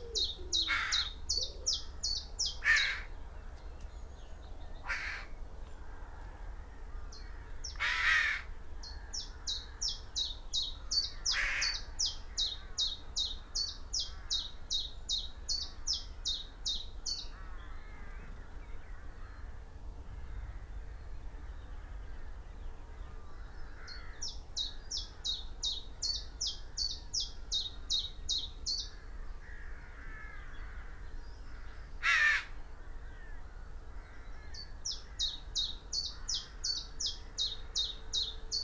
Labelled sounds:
Carrion Crow (Corvus corone)